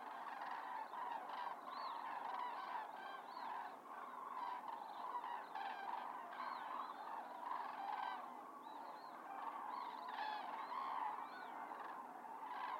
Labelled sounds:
Common Crane (Grus grus)